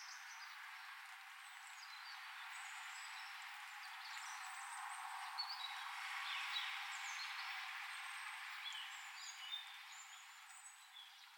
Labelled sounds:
European Robin (Erithacus rubecula)
- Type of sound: song